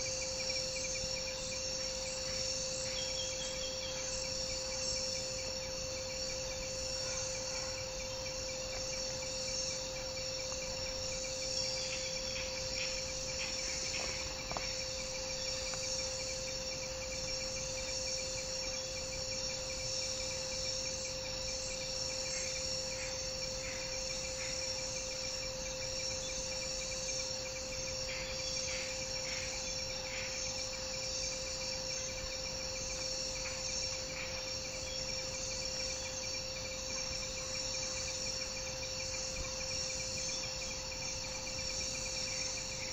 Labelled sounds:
Osteocephalus oophagus